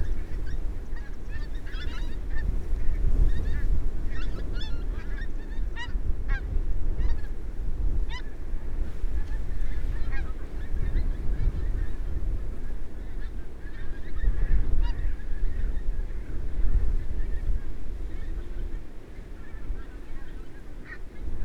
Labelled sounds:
Pink-footed Goose (Anser brachyrhynchus)
- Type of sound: flight call